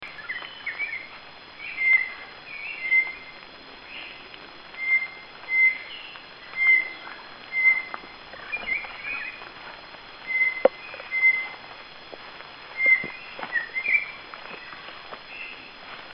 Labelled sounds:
Chorister Robin-Chat (Cossypha dichroa)
- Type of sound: call
- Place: Marutswa Forest, Bulwer, KwaZulu-Natal, South Africa
- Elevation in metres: 1500
- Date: 2018-12-26 06:35